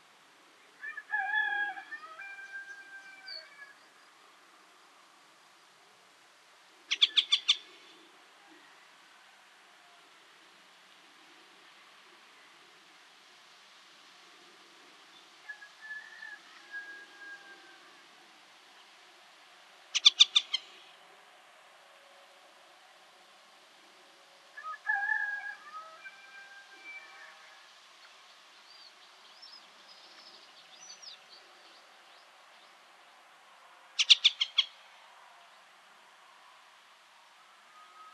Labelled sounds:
Montagu's Harrier (Circus pygargus)
- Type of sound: alarm call